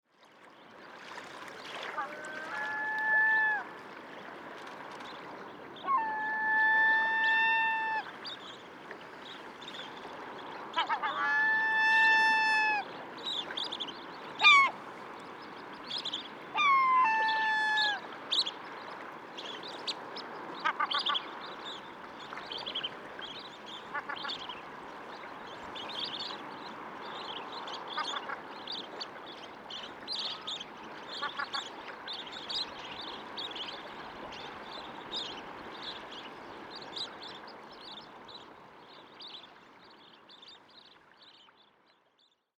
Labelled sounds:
Glaucous Gull (Larus hyperboreus)
- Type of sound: call
- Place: Nome, Nome Census Area, Alaska, United States
- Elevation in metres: 0
- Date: 2017-06-06 19:35